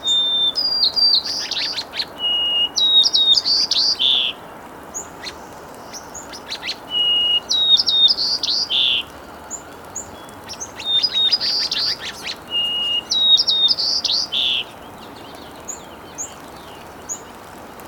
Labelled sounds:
White-crowned Sparrow (Zonotrichia leucophrys)
- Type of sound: song